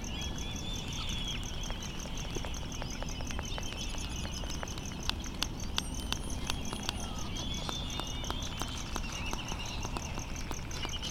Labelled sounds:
Laysan Albatross (Phoebastria immutabilis)